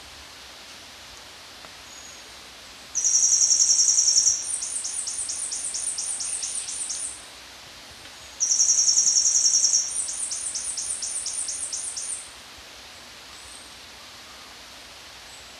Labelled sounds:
Temminck's Seedeater (Sporophila falcirostris)
- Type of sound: song